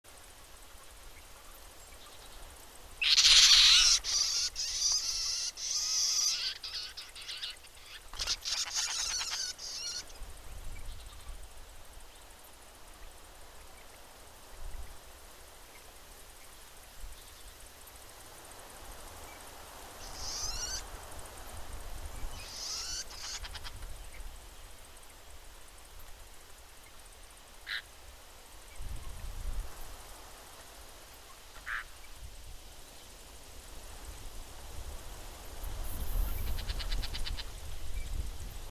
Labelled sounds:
Woodchat Shrike (Lanius senator)
- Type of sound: begging call
- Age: juvenile
- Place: bollullos par del condado, huelva, andalucía, Spain
- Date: 2016-06-25